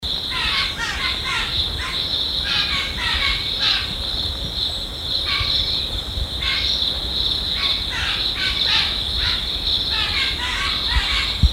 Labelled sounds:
Makira Honeyeater (Meliarchus sclateri)
- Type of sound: call
- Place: Baranaigasi Ridge, Makira, Solomon Islands
- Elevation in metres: 900
- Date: 2006-11-30 05:25
- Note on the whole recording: Not seen. Tape ref. B 72-85